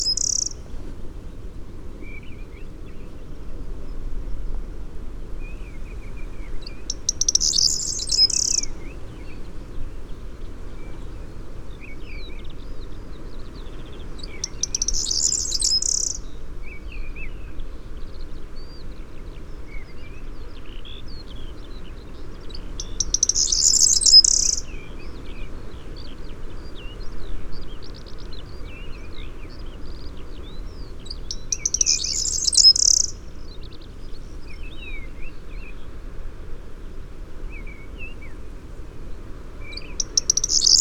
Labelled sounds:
Corn Bunting (Emberiza calandra)
- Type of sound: song
- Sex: male
- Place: Ryedale District (near Helperthorpe), North Yorkshire, England, United Kingdom
- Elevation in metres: 90
- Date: 2008-05-24 06:25
- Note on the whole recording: Corn bunting song soundscape ... unfiltered ... parabolic reflector ... very blustery